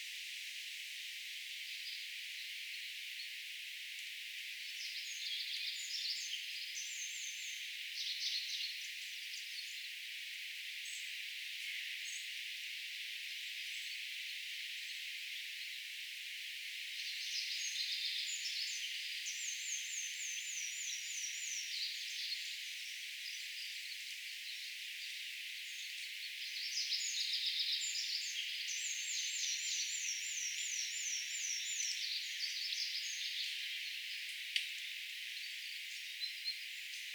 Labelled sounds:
Olive-backed Pipit (Anthus hodgsoni)
- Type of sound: song